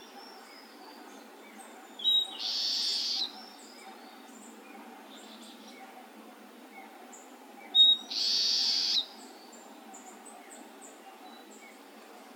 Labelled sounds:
Ochre-rumped Antbird (Drymophila ochropyga)
- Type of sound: song